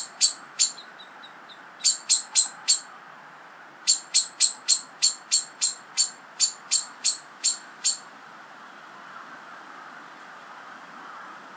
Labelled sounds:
Common Blackbird (Turdus merula)